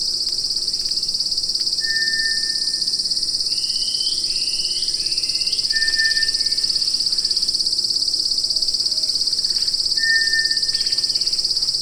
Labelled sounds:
Cinereous Tinamou (Crypturellus cinereus)
- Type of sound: song